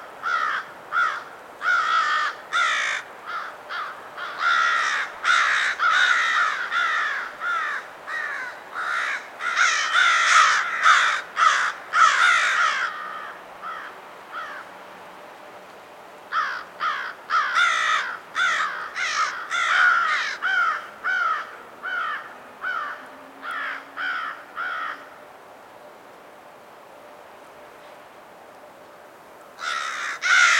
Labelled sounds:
American Crow (Corvus brachyrhynchos)
- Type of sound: call